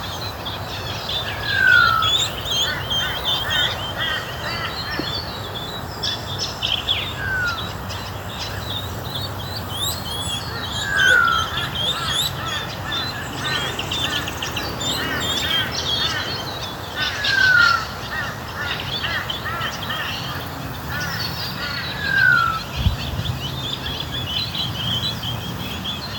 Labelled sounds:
Chestnut-breasted Mannikin (Lonchura castaneothorax)
- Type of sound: call
- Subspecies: castaneothorax
- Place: Aspley, Brisbane City, Queensland, Australia
- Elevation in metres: 30
- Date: 2020-06-14 10:52